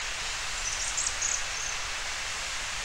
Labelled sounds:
Vaux's Swift (Chaetura vauxi)
- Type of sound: call
- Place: Campamento Río Lacandon, Chiapas, Mexico
- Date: 2003-04-10 13:00
- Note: ID certainty 80%. (Archiv. tape 165 side A track 33 seq. A)